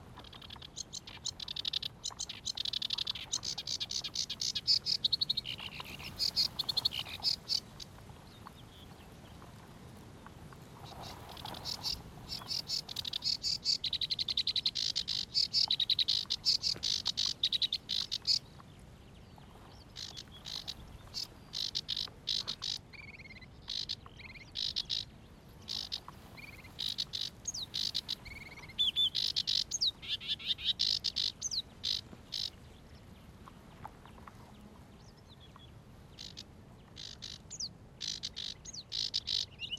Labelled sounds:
Sedge Warbler (Acrocephalus schoenobaenus)
- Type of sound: song
- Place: Mykolaivs'kyi district, Lviv Oblast, Ukraine
- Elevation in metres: 240
- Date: 2021-06-06 11:00